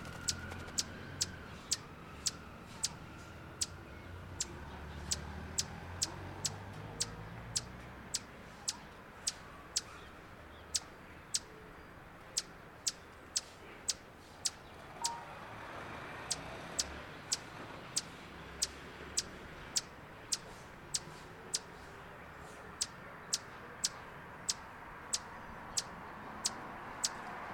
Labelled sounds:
Swallow-tailed Hummingbird (Eupetomena macroura)
- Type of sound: call